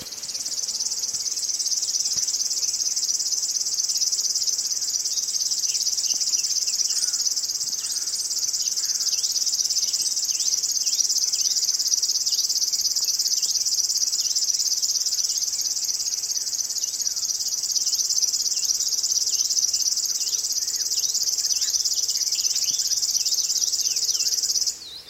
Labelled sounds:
River Warbler (Locustella fluviatilis)
- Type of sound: song
- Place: Järveküla, Tarvastu Parish, Viljandi County, Estonia
- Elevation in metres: 50
- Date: 2015-07-11 06:00
- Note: Noise removal with Audacity